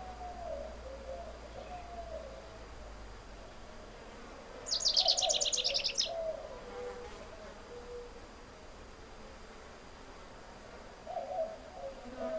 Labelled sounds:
Rufous-crowned Sparrow (Aimophila ruficeps)
- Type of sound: song